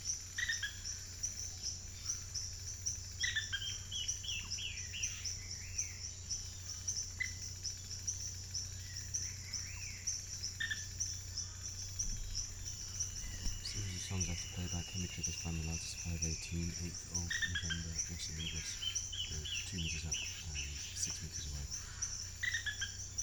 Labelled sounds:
Flammulated Bamboo Tyrant (Hemitriccus flammulatus)
- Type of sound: song